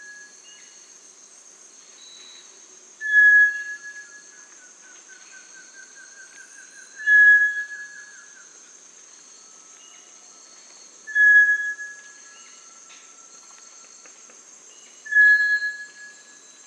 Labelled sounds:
Cinereous Tinamou (Crypturellus cinereus)